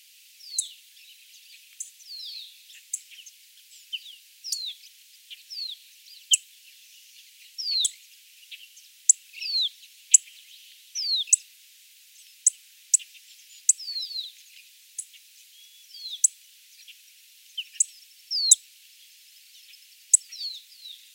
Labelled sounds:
Ringed Warbling Finch (Microspingus torquatus)
- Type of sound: call
- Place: Comarapa, Manuel María Caballero, Santa Cruz, Bolivia
- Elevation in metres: 1800
- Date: 2015-05-03 15:30
- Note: calls near nest